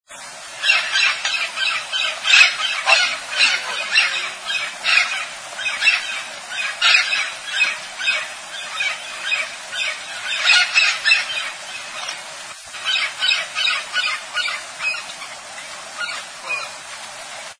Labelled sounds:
Tucuman Amazon (Amazona tucumana)
- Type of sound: song
- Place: Camino de Lipeo a Los Toldos, Salta, Argentina
- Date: 2005-09-15